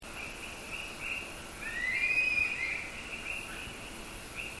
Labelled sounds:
Philippine Serpent Eagle (Spilornis holospilus)
- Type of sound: song
- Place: Negros; Mt. Canlaon, Philippines
- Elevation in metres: 1400
- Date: 2010-05-03
- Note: Previously published on AVoCet as AV10738. Certainty: 100%. ID determined by: not specifically indicated; recordist normally sees birds recorded and indicates if any question; distinctive in area. GPS: estimate from Google Earth. could be calls